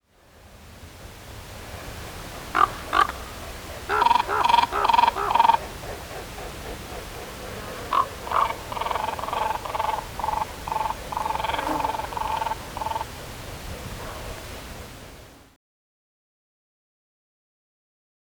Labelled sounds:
Northern Raven (Corvus corax)
- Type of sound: call
- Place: Hastings District (near Hastings), East Sussex, England, United Kingdom
- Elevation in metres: 90
- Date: 2015-08-29 10:00